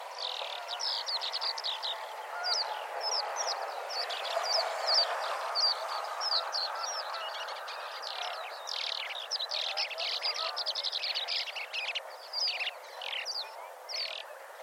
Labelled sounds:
Sand Lark (Alaudala raytal)
- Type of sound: song
- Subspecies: krishnakumarsinhji
- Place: Jamnagar, Jamnagar, Gujarat, India
- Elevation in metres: 10
- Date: 2019-01-07 08:00